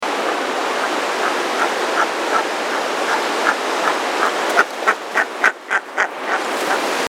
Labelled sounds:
Common Merganser (Mergus merganser)
- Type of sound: call
- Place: Waterton Canyon, Jefferson Co., Colorado, United States
- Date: 2007-07-11 07:50
- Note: calls from a female flushed from a nest in a cliff along a very noisy river